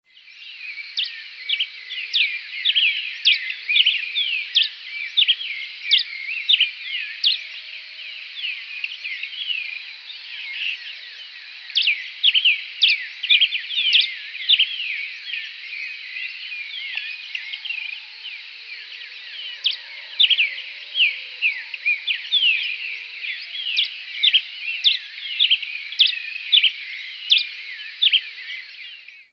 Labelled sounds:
Red Pileated Finch (Coryphospingus cucullatus)
- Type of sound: song
- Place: Puerto Gonzalez, Corrientes, Argentina
- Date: 1999-11-20